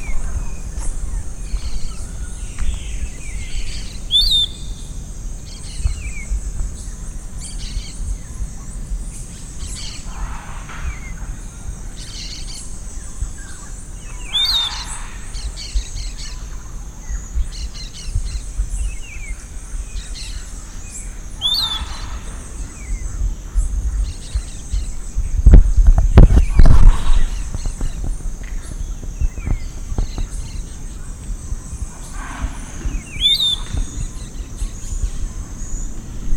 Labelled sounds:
Piratic Flycatcher (Legatus leucophaius)
- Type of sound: call